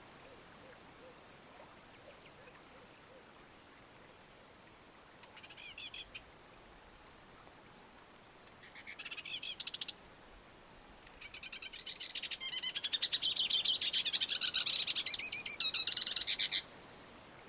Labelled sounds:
Sykes's Warbler (Iduna rama)
- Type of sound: song